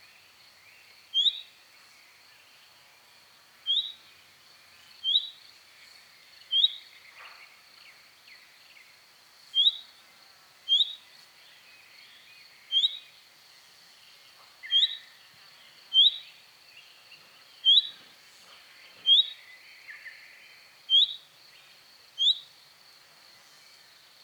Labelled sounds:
Common Redstart (Phoenicurus phoenicurus)
- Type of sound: alarm call, call
- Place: Arrondissement de Montbard (near Chassey), Côte-d'Or, Bourgogne-Franche-Comté, France
- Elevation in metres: 320
- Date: 2023-06-16 09:30
- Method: in the hand